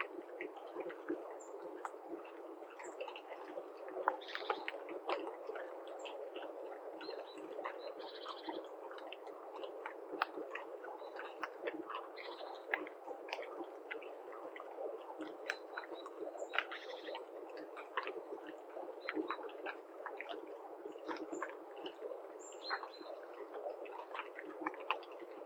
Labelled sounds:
Great Tit (Parus major)
- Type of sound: call